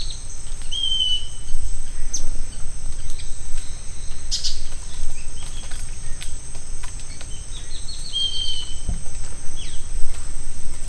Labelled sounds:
Tawny-faced Gnatwren (Microbates cinereiventris)
- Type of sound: call, song
- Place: Pipeline Road, Soberania National Park, Panama
- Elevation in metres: 70
- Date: 2018-10-17 09:22